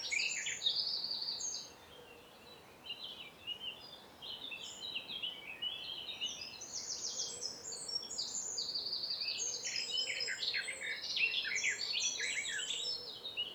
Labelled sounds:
Garden Warbler (Sylvia borin)
- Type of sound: song